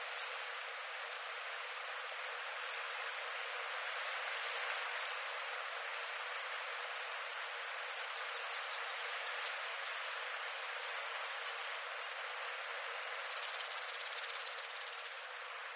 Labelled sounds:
Brown-capped Whitestart (Myioborus brunniceps)
- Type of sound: song